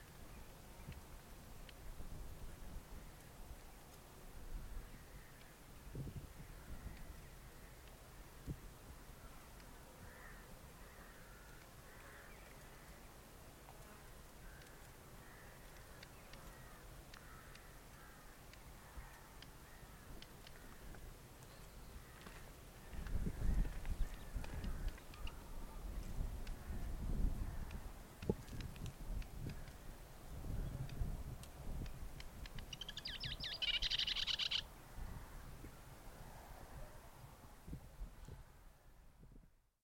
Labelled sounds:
Sykes's Warbler (Iduna rama)